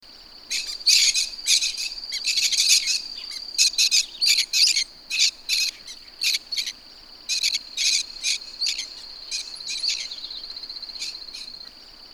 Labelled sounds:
El Oro Parakeet (Pyrrhura orcesi)
- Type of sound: call
- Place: Buenaventura Reserve, El Oro, Ecuador
- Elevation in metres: 1900
- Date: 2012-01-20 07:30
- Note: natural vocalization; calls in flight from a group of four birds which were flying a short distance from one tree to a tree with an active nest box